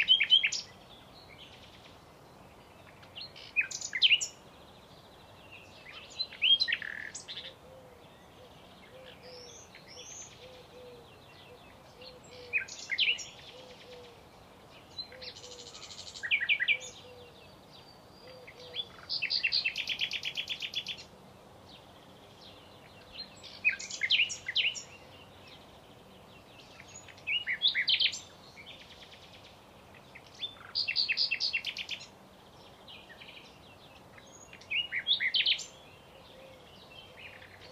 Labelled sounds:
Common Nightingale (Luscinia megarhynchos)
- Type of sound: song